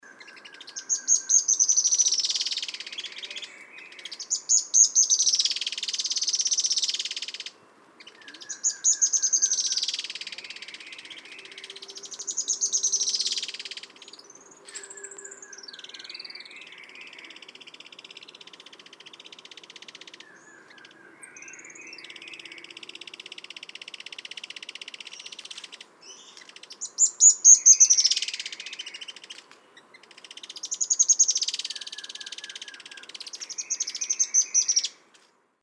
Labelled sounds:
Pallid Spinetail (Cranioleuca pallida)
- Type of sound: Song
- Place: Itatiaia National Park. Agulhas Negras road, Brazil
- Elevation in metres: 1750
- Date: 2004-07-04 09:36